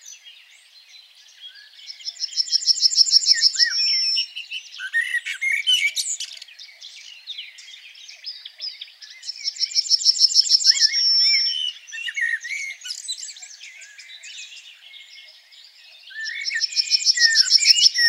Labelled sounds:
Yellowhammer (Emberiza citrinella)
- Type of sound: song